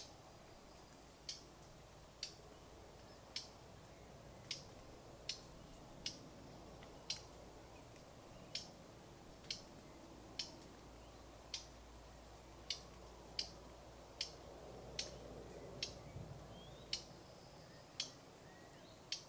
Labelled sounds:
Blyth's Reed Warbler (Acrocephalus dumetorum)
- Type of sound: alarm call